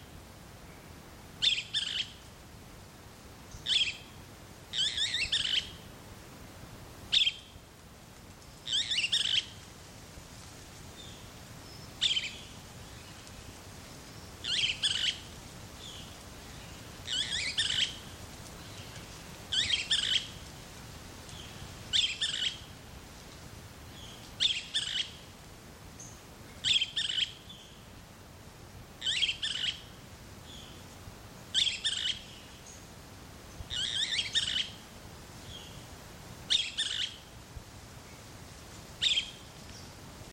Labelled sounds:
Boat-billed Flycatcher (Megarynchus pitangua)
- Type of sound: Insistent singing